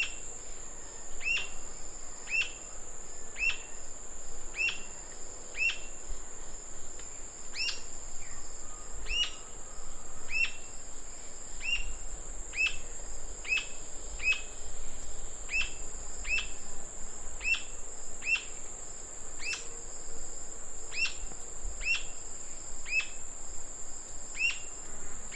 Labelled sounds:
Bluish-fronted Jacamar (Galbula cyanescens)
- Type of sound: call